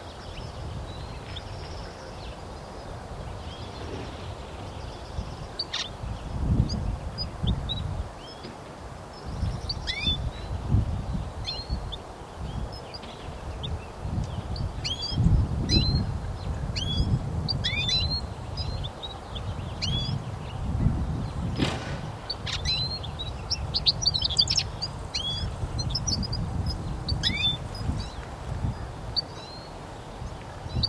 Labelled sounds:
Lawrence's Goldfinch (Spinus lawrencei)
- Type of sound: call